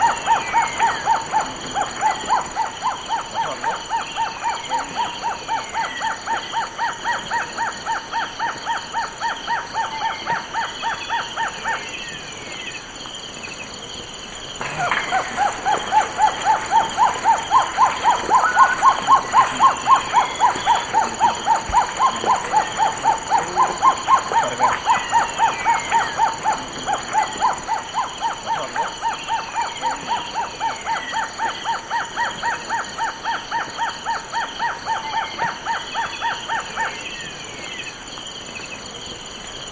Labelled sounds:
Speckled Boobook (Ninox punctulata)
- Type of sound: song